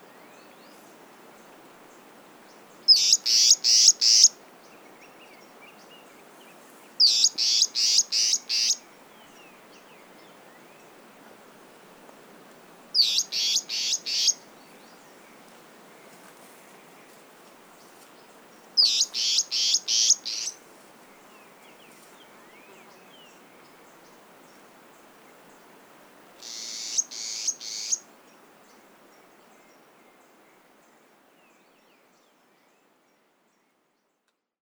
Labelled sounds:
Rufous-tailed Antbird (Drymophila genei)
- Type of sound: canto